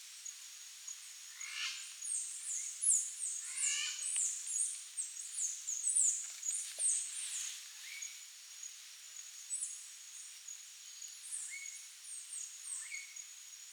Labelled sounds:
Black-billed Amazon (Amazona agilis)
- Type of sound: call
- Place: Ecclesdown Road, Portland Parish, Jamaica
- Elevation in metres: 140
- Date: 2018-07-13 12:30